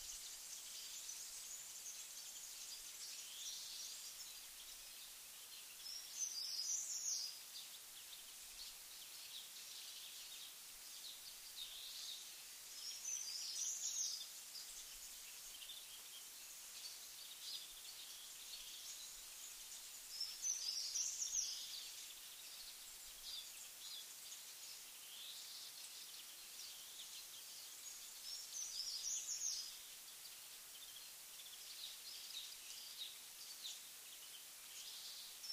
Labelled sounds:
Short-toed Treecreeper (Certhia brachydactyla)